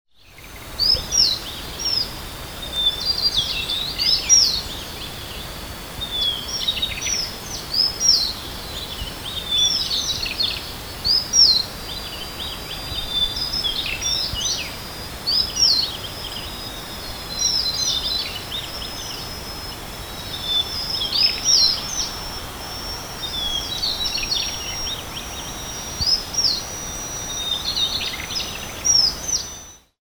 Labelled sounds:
Taiwan Fulvetta (Fulvetta formosana)
- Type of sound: song?
- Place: Yushan National Park, Taiwan
- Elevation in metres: 2600
- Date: 2009-06-11